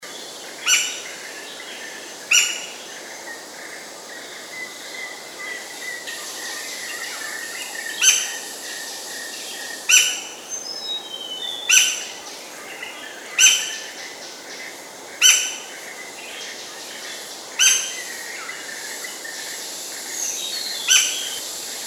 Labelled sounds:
Laced Woodpecker (Picus vittatus)
- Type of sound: call
- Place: Dong Nai, Tân Phú, Đồng Nai, Vietnam
- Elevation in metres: 120
- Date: 2018-03-24 08:10
- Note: One inside forest along Bac Dong Trail